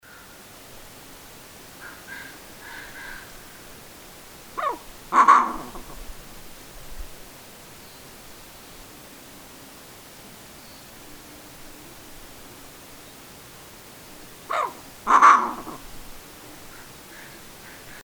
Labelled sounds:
Koklass Pheasant (Pucrasia macrolopha)
- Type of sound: alarm call
- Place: vinayak near pangot uttrakand, India
- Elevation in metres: 2300
- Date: 2012-11-28 06:00